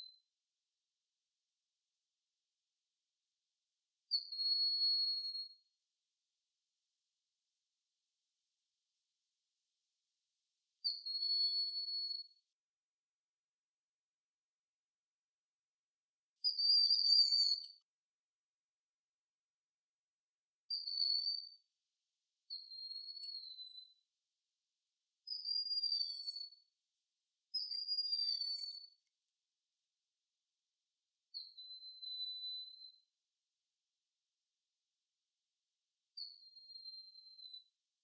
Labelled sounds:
Broad-winged Hawk (Buteo platypterus)
- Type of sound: call